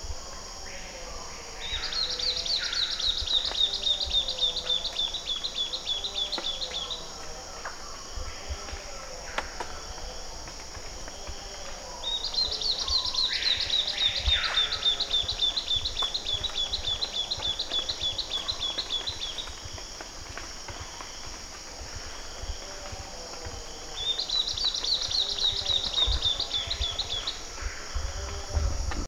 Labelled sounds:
Spot-backed Antbird (Hylophylax naevius)
- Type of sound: song